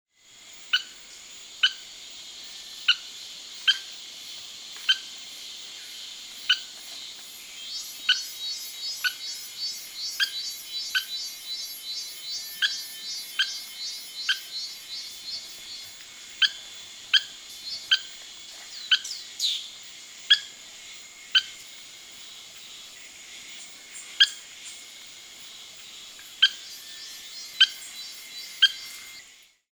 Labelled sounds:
White-bellied Tody-Tyrant (Hemitriccus griseipectus)
- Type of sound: call
- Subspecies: griseipectus
- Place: Cristalino Jungle Lodge, MT, Brazil
- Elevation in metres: 200
- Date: 2011-08-10 15:20